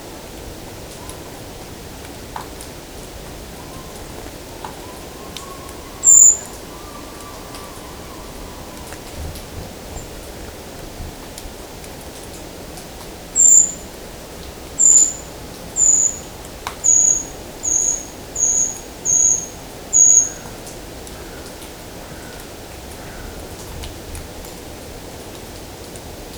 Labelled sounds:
Eurasian Treecreeper (Certhia familiaris)
- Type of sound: call
- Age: adult
- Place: Hansmyra, Straumsbukta, Norway
- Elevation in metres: 90
- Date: 2024-03-03 10:00
- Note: Overnighted droprig left for two days 14 mtr up in a treehut in spruce plantation